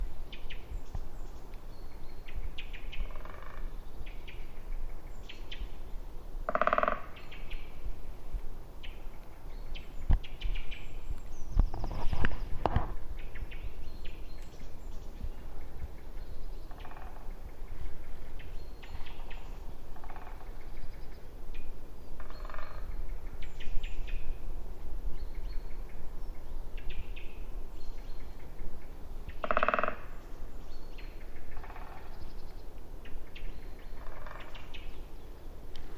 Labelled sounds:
Lesser Spotted Woodpecker (Dryobates minor)
- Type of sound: drumming
- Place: Region Hannover (near Uetze), Niedersachsen, Germany
- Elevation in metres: 60
- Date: 2021-02-19 12:30
- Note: Mainly Great Spotted Woodpecker to hear, lesser spotted woodpecker in the background at 00:03, 00:19 and 00:33